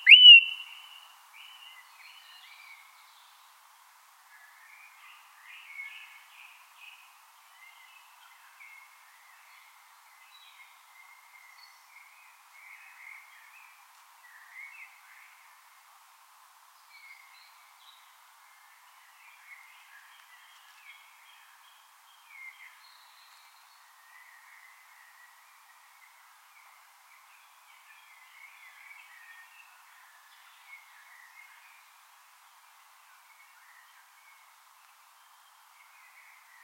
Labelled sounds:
Song Thrush (Turdus philomelos)
- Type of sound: song